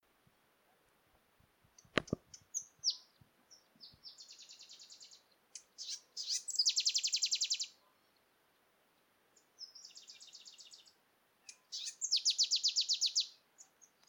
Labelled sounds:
Variable Sunbird (Cinnyris venustus)
- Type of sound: song
- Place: Malu, Naivasha, Nakuru County, Kenya
- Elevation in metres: 2100
- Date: 2015-11-22 08:30